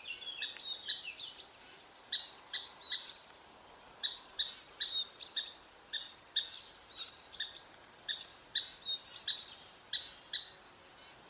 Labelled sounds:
Water Rail (Rallus aquaticus)
- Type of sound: alarm call